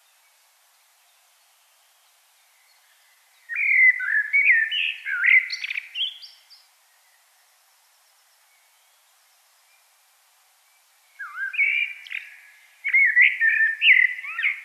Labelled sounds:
Common Blackbird (Turdus merula)
- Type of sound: song